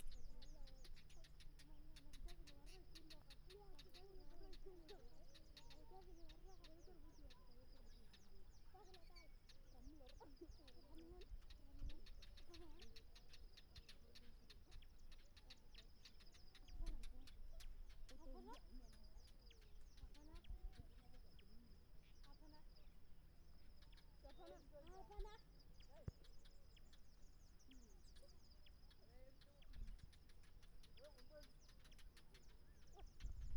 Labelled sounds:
Heuglin's Wheatear (Oenanthe heuglinii)
- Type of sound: call
- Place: Mogila (near Lokichogio), Lokichoggio, Turkana County, Kenya
- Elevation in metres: 600
- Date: 2022-05-02 09:19